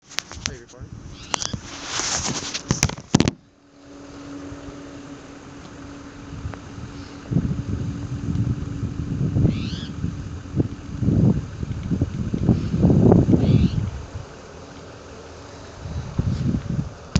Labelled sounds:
Spotted Towhee (Pipilo maculatus)
- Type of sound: call
- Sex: male
- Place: Rye, Rockingham, New Hampshire, United States
- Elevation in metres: 0
- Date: 2014-01-28 10:30